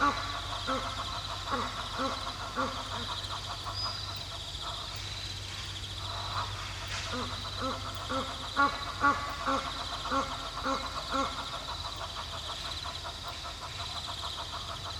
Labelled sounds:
Egyptian Goose (Alopochen aegyptiaca)
- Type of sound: call